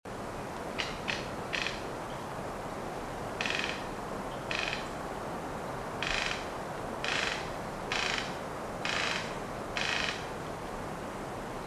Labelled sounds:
Black-billed Mountain Toucan (Andigena nigrirostris)
- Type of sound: non vocal
- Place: Quebrada San José, Colombia
- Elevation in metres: 2600
- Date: 1994-07-17